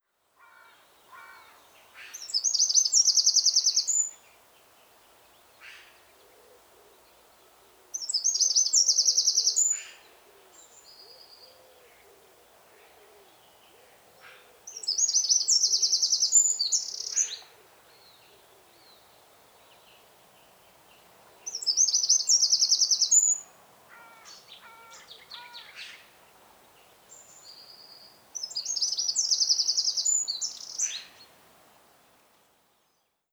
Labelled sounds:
Eurasian Wren (Troglodytes troglodytes)
- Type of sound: song
- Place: Laguna de Villadangos (near Villadangos del Paramo), León, Castilla y León, Spain
- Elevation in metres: 900
- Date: 2023-02-17 10:30